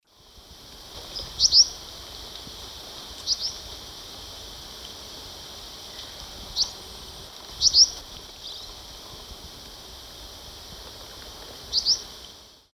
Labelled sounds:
Pale-footed Swallow (Orochelidon flavipes)
- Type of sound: flight call
- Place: Loja: Cajanuma, Ecuador
- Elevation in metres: 2600
- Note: Moore et al. 2013: Bird Sounds of Ecuador DVD Several birds